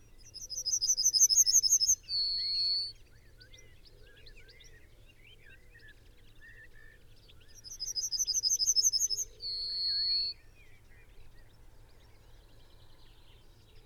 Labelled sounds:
Yellowhammer (Emberiza citrinella)
- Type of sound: song